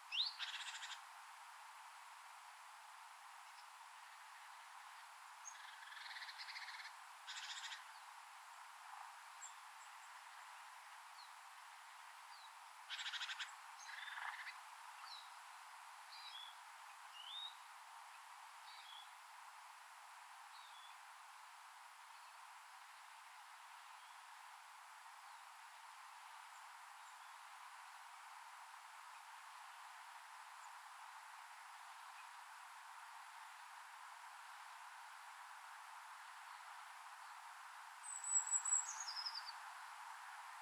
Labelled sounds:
Great Tit (Parus major)